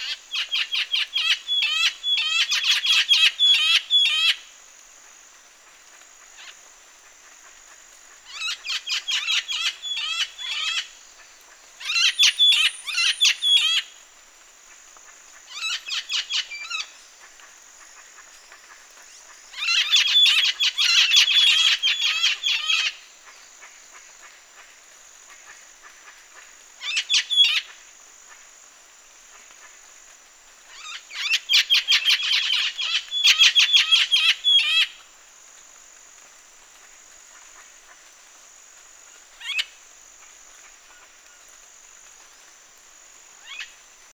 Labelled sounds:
Red-fan Parrot (Deroptyus accipitrinus)
- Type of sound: call